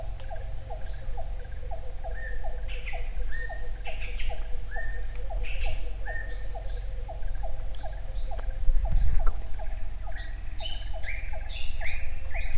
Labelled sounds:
Yellow-rumped Flowerpecker (Prionochilus xanthopygius)
- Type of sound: masl approx call
- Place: Kuala Balas Peatswamp, Brunei
- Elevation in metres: 10
- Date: 2019-03-26 10:00